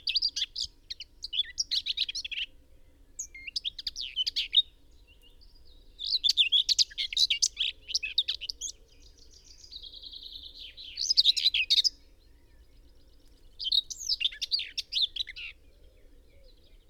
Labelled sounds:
Common Whitethroat (Curruca communis)
- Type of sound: song